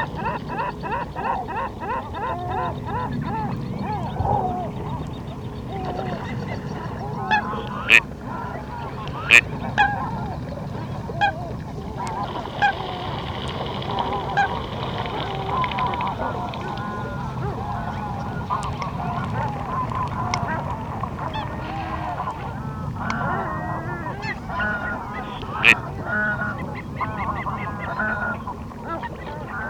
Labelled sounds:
Yellow-legged Gull (Larus michahellis)